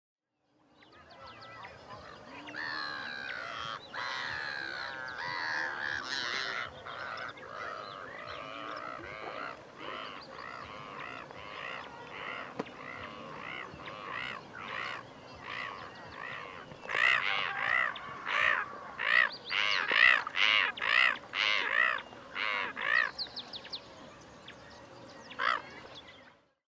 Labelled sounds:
Grey-headed Gull (Chroicocephalus cirrocephalus)
- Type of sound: call
- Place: Nyumba ya Mungu dam, Kilimanjaro, Tanzania
- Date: 2019-11-07 09:30